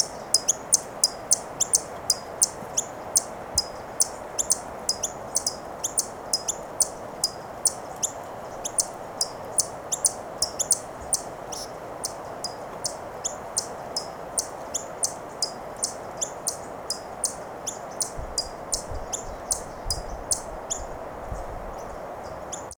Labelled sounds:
Mexican Violetear (Colibri thalassinus)
- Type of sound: song